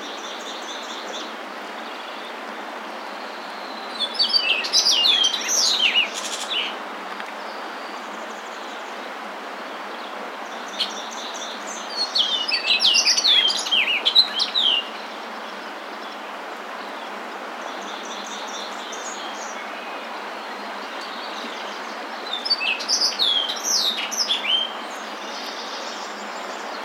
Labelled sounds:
Orchard Oriole (Icterus spurius)
- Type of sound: song